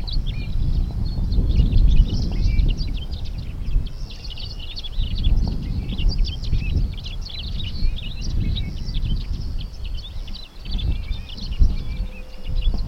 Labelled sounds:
Melodious Lark (Mirafra cheniana)